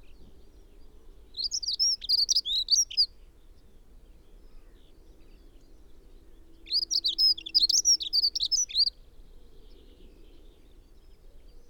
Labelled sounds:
Dunnock (Prunella modularis)
- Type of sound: song